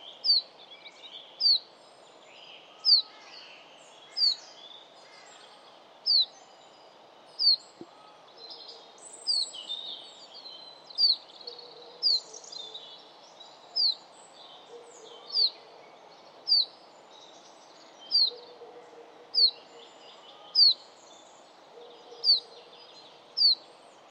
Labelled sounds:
Iberian Chiffchaff (Phylloscopus ibericus)
- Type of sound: call